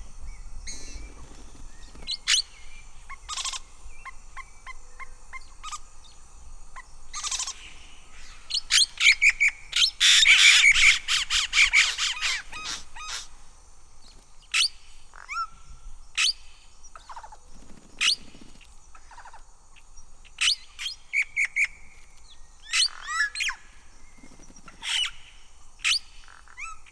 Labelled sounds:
Yellow-rumped Cacique (Cacicus cela)